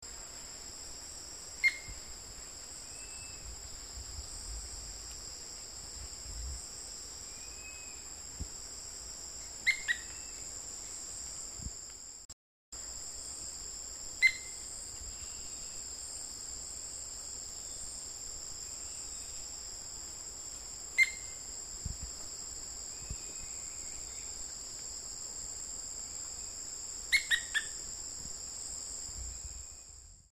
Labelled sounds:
Boat-billed Tody-Tyrant (Hemitriccus josephinae)
- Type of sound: song?
- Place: camp Aya, Trinité Nature Reserve, French Guiana
- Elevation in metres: 120
- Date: 2009-10-25 11:00
- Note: typical 3-notes song at the end